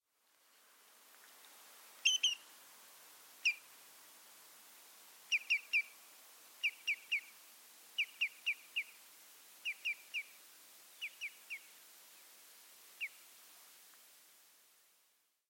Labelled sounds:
Common Greenshank (Tringa nebularia)
- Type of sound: call, flight call
- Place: Nanpu sea wall, Tangshan, Hebei, China
- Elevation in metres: 0
- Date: 2013-05-07 12:00
- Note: Same bird as XC134368 in flight a few minutes later